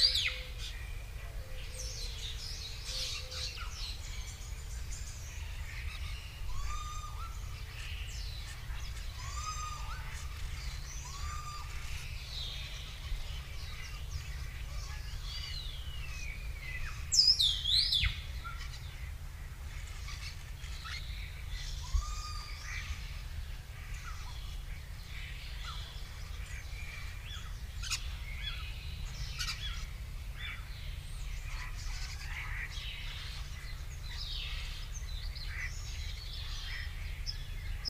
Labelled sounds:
Spotless Starling (Sturnus unicolor)